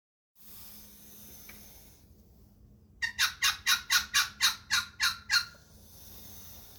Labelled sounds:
Red Wattlebird (Anthochaera carunculata)
- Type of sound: dawn song
- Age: adult
- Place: Crestwood, Queanbeyan–Palerang Regional Council, New South Wales, Australia
- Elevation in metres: 600
- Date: 2021-09-08 06:00
- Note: Zero filtering Habitat: Call is made from a deciduous tree without foliage, no nest. Behavior: The bird comes to an empty tree by our window every morning between 530am and 6am and repeats this call usually until interrupted. Plumage: Small bird with a tail as long as its whole body Sex: Not Known Only started in mid-August and only after we managed to encourage a different bird from pecking violently at our window at a similar time